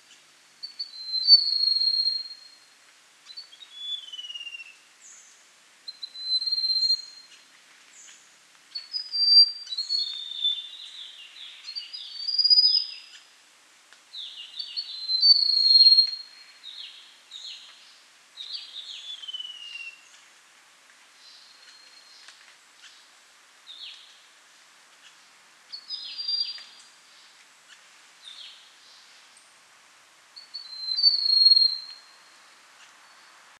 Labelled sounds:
Mountain Tailorbird (Phyllergates cucullatus)
- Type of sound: song